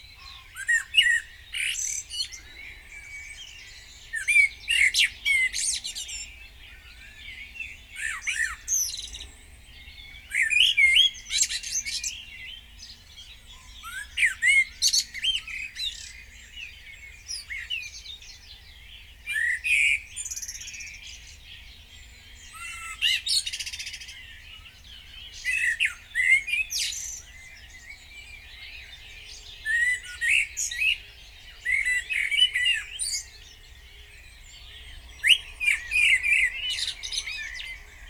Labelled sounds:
Common Blackbird (Turdus merula)
- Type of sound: song